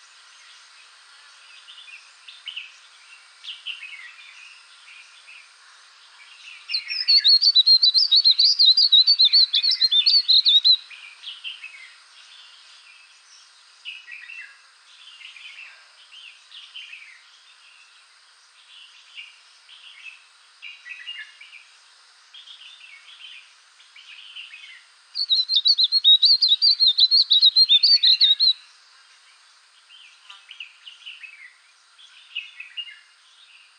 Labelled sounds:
Verditer Flycatcher (Eumyias thalassinus)
- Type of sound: song